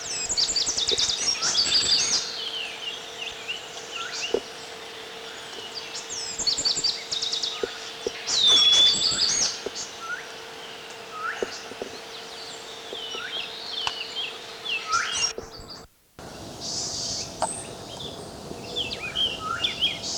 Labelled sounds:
Pale-browed Tinamou (Crypturellus transfasciatus)
- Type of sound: song